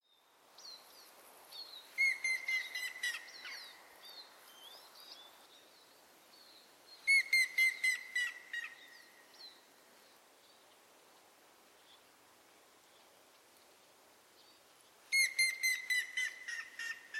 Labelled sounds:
Grey-headed Woodpecker (Picus canus)
- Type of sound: song
- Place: Laeva Parish, Tartumaa, Estonia
- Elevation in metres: 50
- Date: 2015-03-08 07:00